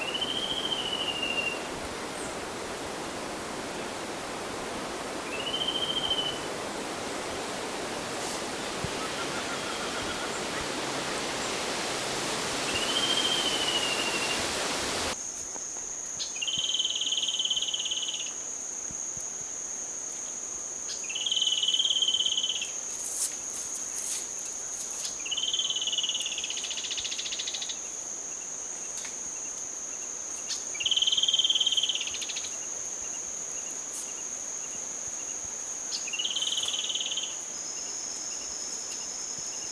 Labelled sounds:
Trilling Gnatwren (Ramphocaenus melanurus)
- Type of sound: song